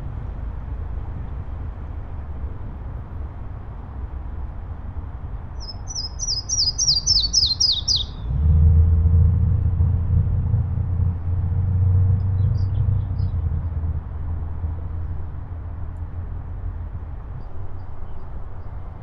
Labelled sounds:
Yellow-throated Warbler (Setophaga dominica)
- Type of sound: song